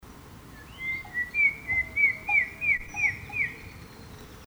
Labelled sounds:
White-browed Antpitta (Hylopezus ochroleucus)
- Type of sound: song
- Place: Palmeiras, Chapada Diamantina, Bahia., Brazil
- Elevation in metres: 750
- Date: 1999-05-09 06:45